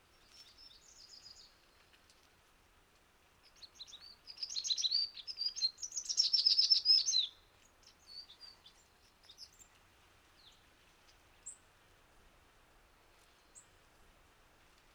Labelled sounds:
Hermit Warbler (Setophaga occidentalis)
- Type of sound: song